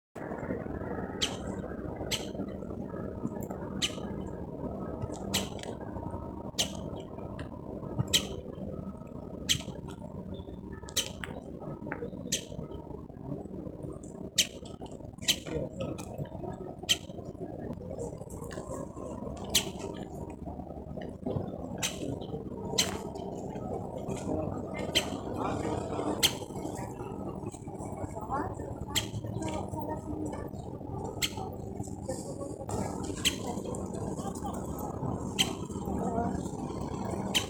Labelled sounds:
Syrian Woodpecker (Dendrocopos syriacus)
- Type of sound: call
- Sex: female
- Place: Odorheiu Secuiesc, Municipiul Odorheiu Secuiesc, Județul Harghita, Romania
- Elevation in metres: 470
- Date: 2022-02-22 17:04